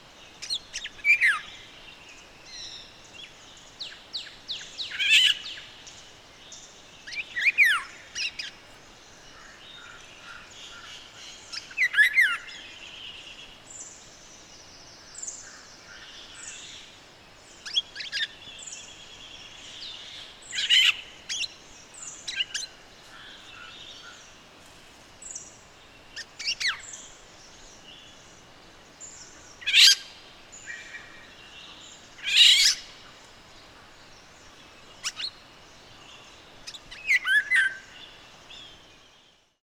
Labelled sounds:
Indian Golden Oriole (Oriolus kundoo)